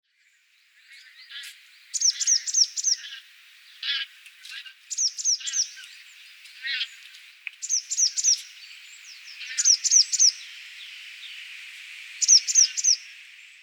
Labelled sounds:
Eurasian Blue Tit (Cyanistes caeruleus)
- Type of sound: call, song
- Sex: male
- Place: Mława (near Mlawa), Mława County, Masovian Voivodeship, Poland
- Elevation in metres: 140
- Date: 2014-03-18 10:30
- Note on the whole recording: Habitat: young mixed forest